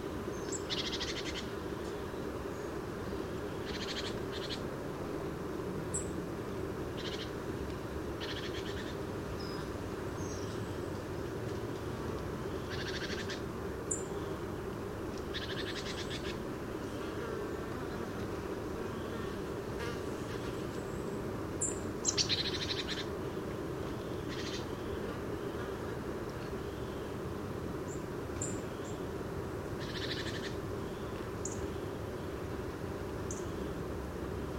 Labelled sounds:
Great Tit (Parus major)
- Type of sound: call